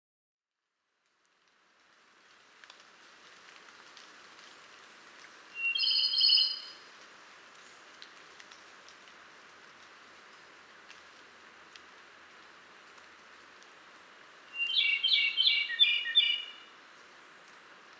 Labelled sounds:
Ryukyu Robin (Larvivora komadori)
- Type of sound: song
- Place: Amami forest, south-east part of Amami, Japan
- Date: 2015-05-30 8:00